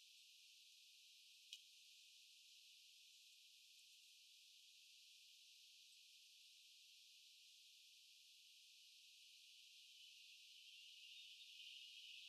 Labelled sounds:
Audubon's Warbler (Setophaga auduboni)
- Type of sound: song